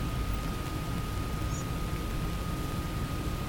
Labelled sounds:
European Pied Flycatcher (Ficedula hypoleuca)
- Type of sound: flight call
- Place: Parc Naturel Régional Scarpe-Escaut (near Saint-Amand-les-Eaux), Nord, Hauts-de-France, France
- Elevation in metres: 20
- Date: 2019-08-05 02:30